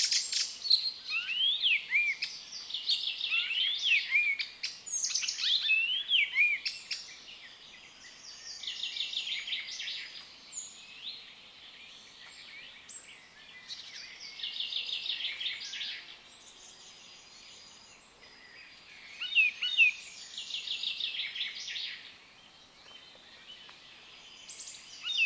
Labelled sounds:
Icterine Warbler (Hippolais icterina)
- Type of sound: song